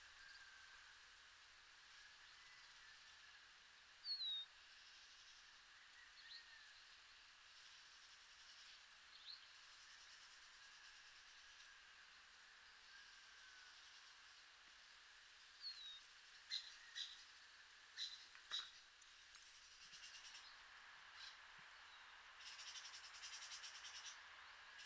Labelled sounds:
Golden-cheeked Woodpecker (Melanerpes chrysogenys)